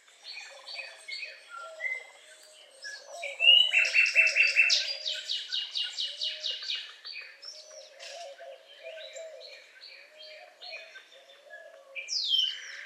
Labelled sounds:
Sinaloa Wren (Thryophilus sinaloa)